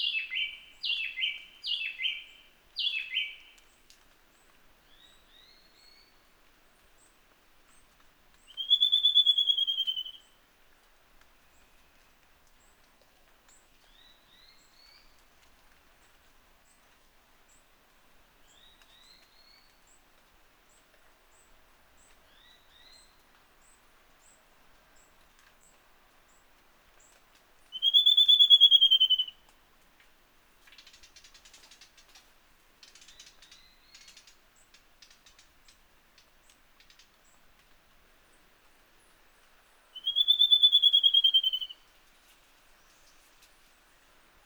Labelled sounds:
Slaty-crowned Antpitta (Grallaricula nana)
- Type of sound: song